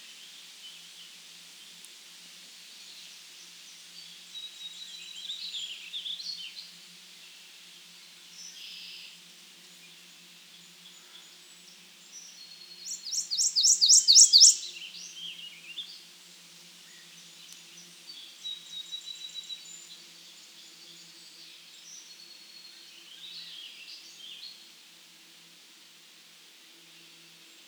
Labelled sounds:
Prothonotary Warbler (Protonotaria citrea)
- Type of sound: song